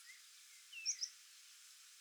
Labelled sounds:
Meadow Pipit (Anthus pratensis)
- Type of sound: flight call
- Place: Montpellier, Hérault, Languedoc-Roussillon, France
- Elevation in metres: 50
- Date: 2020-04-04 07:10